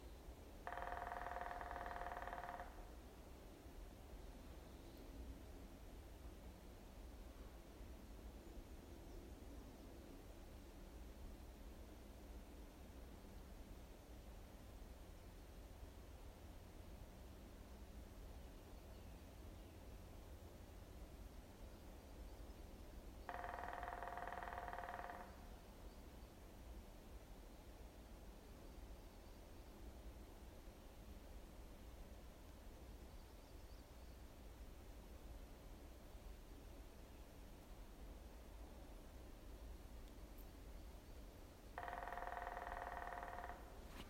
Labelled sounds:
Grey-headed Woodpecker (Picus canus)
- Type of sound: drumming
- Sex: male
- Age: adult
- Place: Båtfors, Uppsala County, Sweden
- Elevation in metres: 30
- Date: 2023-03-31 10:30